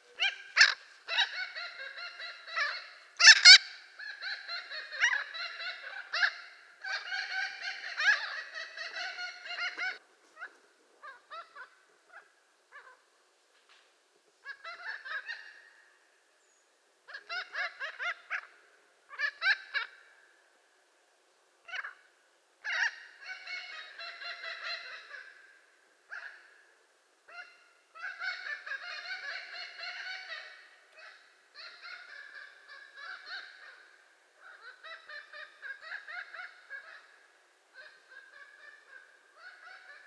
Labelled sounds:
Thick-billed Parrot (Rhynchopsitta pachyrhyncha)
- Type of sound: call